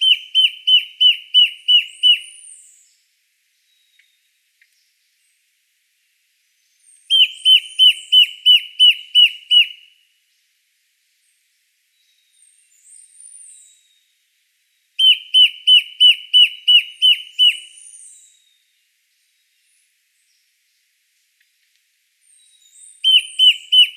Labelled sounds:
Zeledon's Antbird (Percnostola zeledoni)
- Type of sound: song